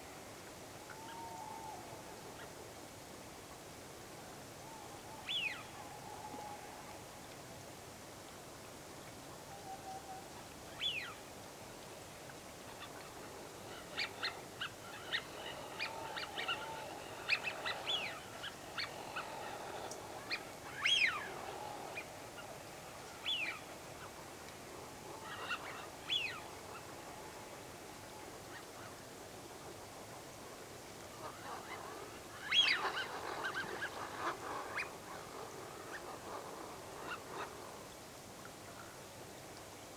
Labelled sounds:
Eurasian Wigeon (Mareca penelope)
- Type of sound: call